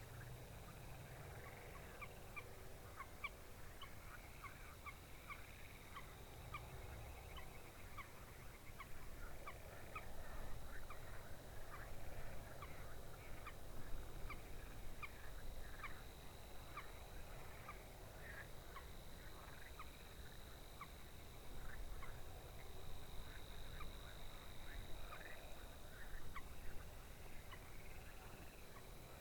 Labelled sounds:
Common Moorhen (Gallinula chloropus)
- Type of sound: call
- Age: adult
- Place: Arrondissement d'Abbeville (near Noyelles-sur-Mer), Somme, Hauts-de-France, France
- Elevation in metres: 10
- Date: 2021-06-21 00:35